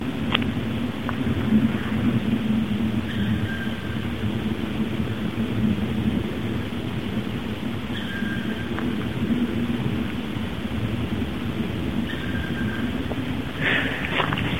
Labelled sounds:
Black Woodpecker (Dryocopus martius)
- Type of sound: call
- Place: Bamberg (near Bischberg), Upper Franconia, Bavaria, Germany
- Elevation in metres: 300
- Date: 2014-11-15 19:00